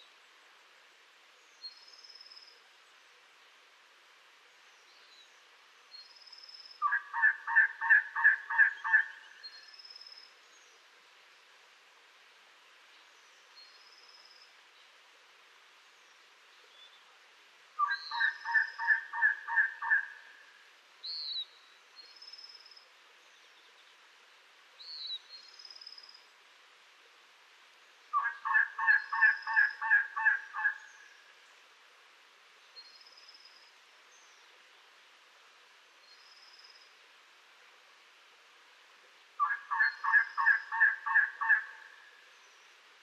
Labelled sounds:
Elegant Trogon (Trogon elegans)